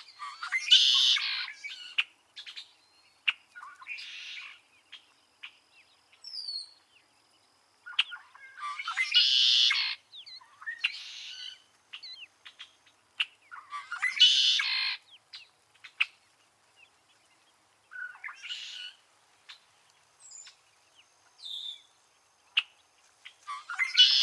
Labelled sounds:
Red-winged Blackbird (Agelaius phoeniceus)